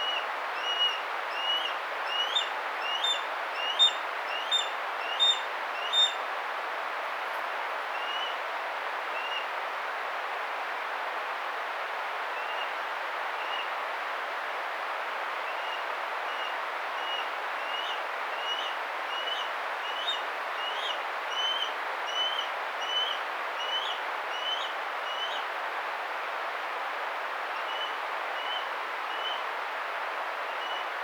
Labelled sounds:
Harris's Hawk (Parabuteo unicinctus)